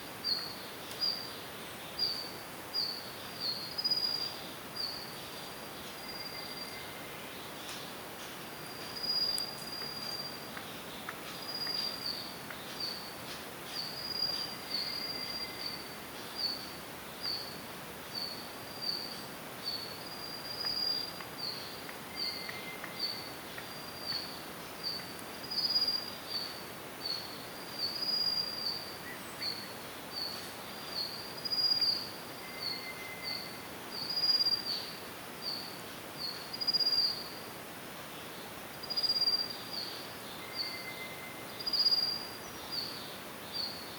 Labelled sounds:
Red-flanked Bluetail (Tarsiger cyanurus)
- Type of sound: call
- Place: Taiwan, Nantou County, Taiwan Province
- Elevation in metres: 1300
- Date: 2020-01-03 07:50